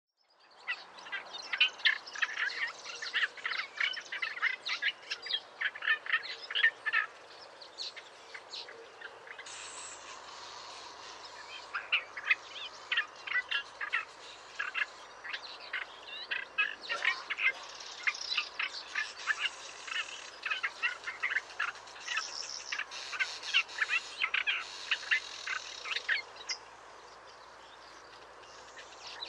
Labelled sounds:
Eurasian Reed Warbler (Acrocephalus scirpaceus)
- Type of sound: song
- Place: Polokwane Game Reserve, Polokwane, Limpopo, South Africa
- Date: 2013-02-04 09:00